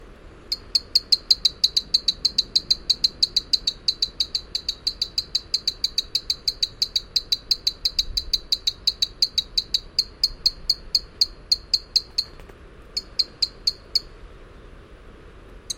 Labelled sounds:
Subdesert Brush Warbler (Nesillas lantzii)
- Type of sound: call
- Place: Berenty Private Reserve, spiny forest, Madagascar
- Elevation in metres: 120
- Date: 2017-11-24 14:00